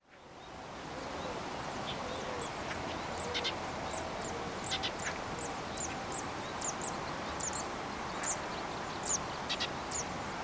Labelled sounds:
Zitting Cisticola (Cisticola juncidis)
- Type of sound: flight call
- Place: Marjal dels Moros (Sagunt), Valencia, Comunidad Valenciana, Spain
- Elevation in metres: 0
- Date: 2020-06-11 07:38
- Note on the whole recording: Entorno de campos abandonados en el perímetro del marjal. Varios territorios de cría